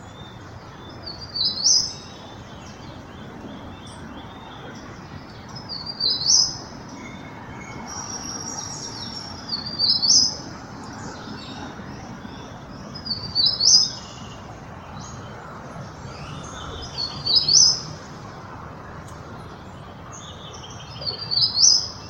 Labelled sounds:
Isthmian Wren (Cantorchilus elutus)
- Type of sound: song